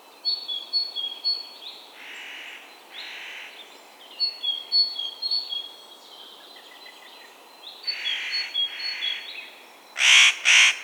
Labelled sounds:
Spotted Nutcracker (Nucifraga caryocatactes)
- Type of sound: alarm call